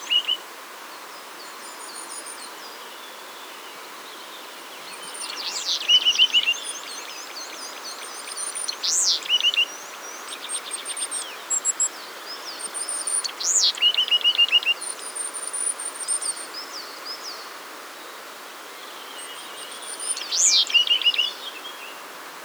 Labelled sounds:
Willow Tit (Poecile montanus)